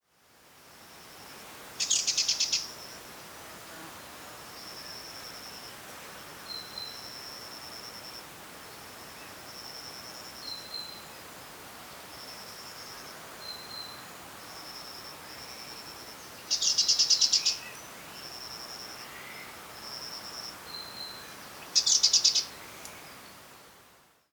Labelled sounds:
Sardinian Warbler (Curruca melanocephala)
- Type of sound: call
- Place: Conceição de Tavira, Tavira, Faro, Portugal
- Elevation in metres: 40
- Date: 2020-03-11 11:16